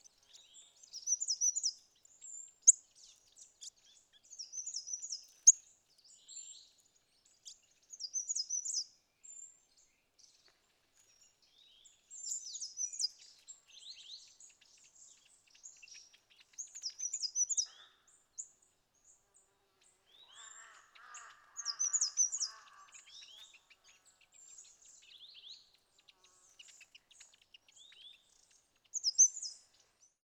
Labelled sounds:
Ashy-throated Warbler (Phylloscopus maculipennis)
- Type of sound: call